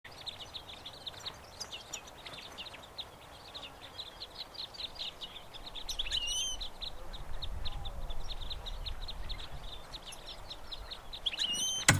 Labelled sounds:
European Goldfinch (Carduelis carduelis)
- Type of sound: call, flight call, song
- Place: refugio de la serpiente, estepa, Sevilla, Andalucía, Spain
- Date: 2015-01-10